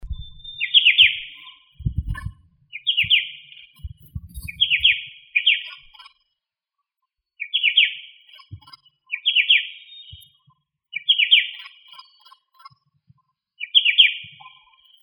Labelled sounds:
Dalat Shrike-babbler (Pteruthius annamensis)
- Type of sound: song
- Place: Mount Lang Bian, Vietnam
- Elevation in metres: 1700